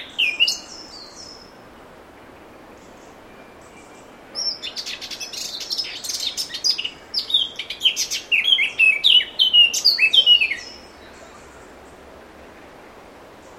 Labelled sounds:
Eurasian Blackcap (Sylvia atricapilla)
- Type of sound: song